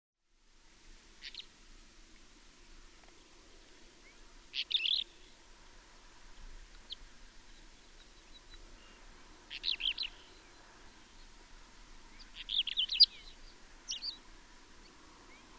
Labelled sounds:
Pied Wheatear (Oenanthe pleschanka)
- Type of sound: song
- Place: Sharyn canyon, Kazakhstan
- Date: 2023-05-19 12:30